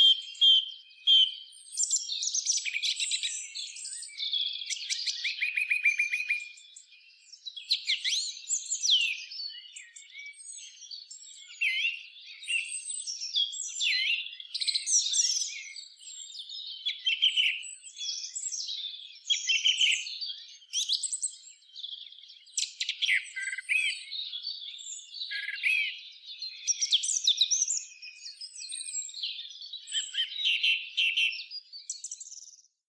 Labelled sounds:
Song Thrush (Turdus philomelos)
- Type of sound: song